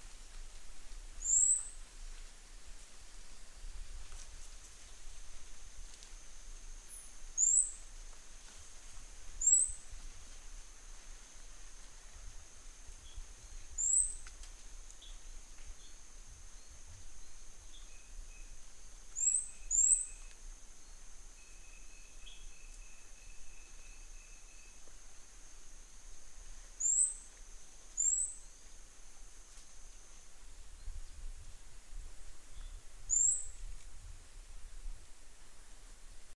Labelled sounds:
Orange-breasted Fruiteater (Pipreola jucunda)
- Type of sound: call